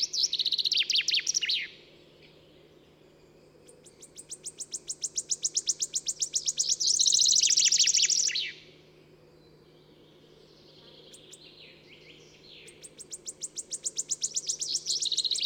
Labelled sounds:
Wood Warbler (Phylloscopus sibilatrix)
- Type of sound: song